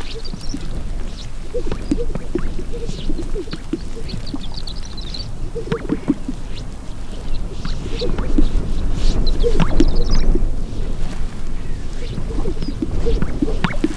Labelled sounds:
Sage Grouse (Centrocercus urophasianus)
- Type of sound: song